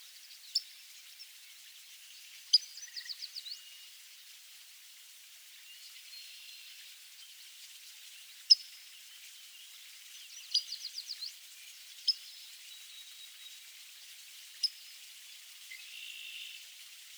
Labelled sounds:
Solitary Sandpiper (Tringa solitaria)
- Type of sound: call